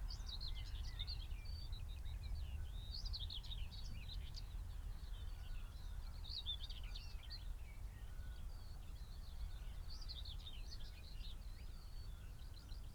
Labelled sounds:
Common Whitethroat (Curruca communis)
- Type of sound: song